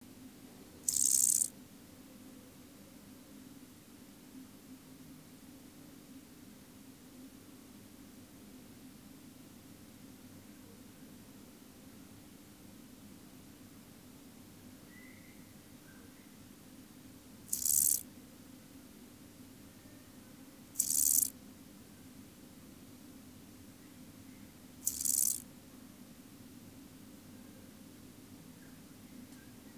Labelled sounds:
Lesser Marsh Grasshopper (Chorthippus albomarginatus)
- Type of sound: calling song
- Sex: male
- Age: adult
- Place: Amsterdam, Geuzenveld, Netherlands
- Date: 1992-08-08
- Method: studio recording
- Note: op 0.00+1.09(3x)+4.54(vrouwtje)